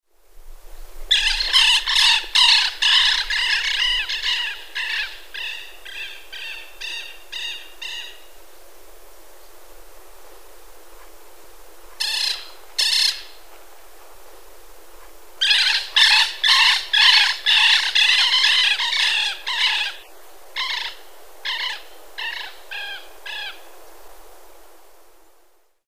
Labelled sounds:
Southern Lapwing (Vanellus chilensis)
- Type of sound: song
- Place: PN Lanin-Puerto Canoas, Neuquen, Argentina
- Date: 2002-01-18